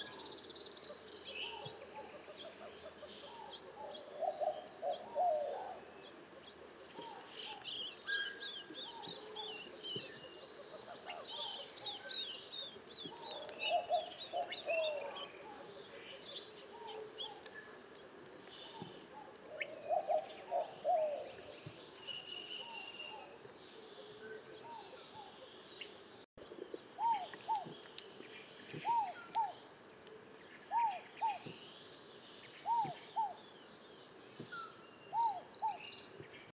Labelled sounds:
Inca Dove (Columbina inca)